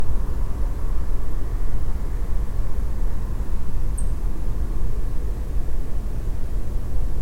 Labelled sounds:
Song Thrush (Turdus philomelos)
- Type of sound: nocturnal flight call
- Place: Rosslare Harbour, Wexford, County Wexford, Ireland
- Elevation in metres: 20
- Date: 2021-10-12 01:30